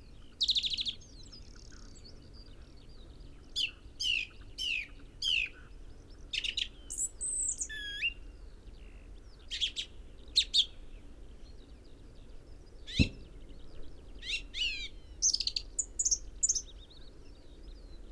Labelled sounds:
Song Thrush (Turdus philomelos)
- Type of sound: song